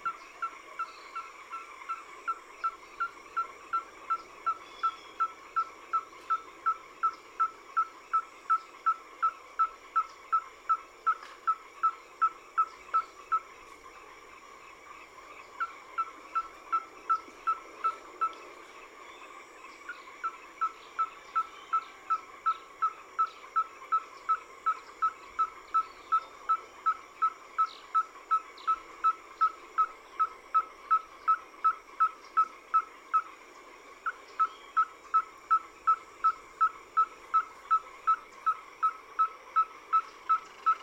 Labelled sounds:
Ferruginous Pygmy Owl (Glaucidium brasilianum)
- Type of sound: song